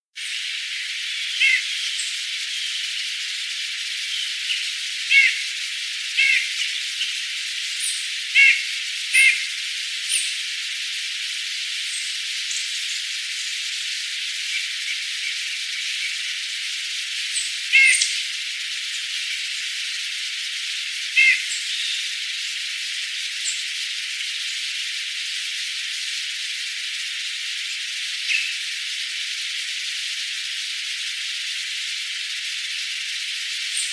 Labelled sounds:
White-breasted Nuthatch (Sitta carolinensis)
- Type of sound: call
- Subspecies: carolinensis
- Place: Overland Park Arboretum & Botanical Gardens, Johnson County, Kansas, United States
- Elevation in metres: 300
- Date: 2015-12-12 12:30